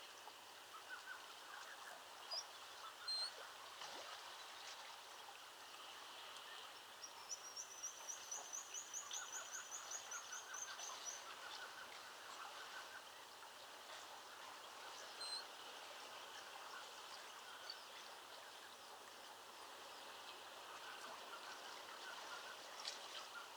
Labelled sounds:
Black Guillemot (Cepphus grylle)